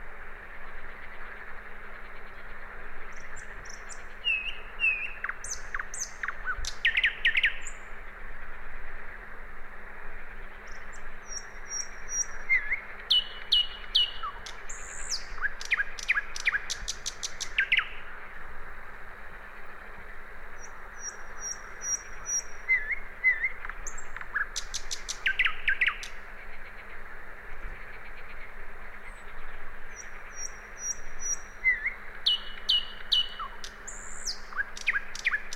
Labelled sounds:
Thrush Nightingale (Luscinia luscinia)
- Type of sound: song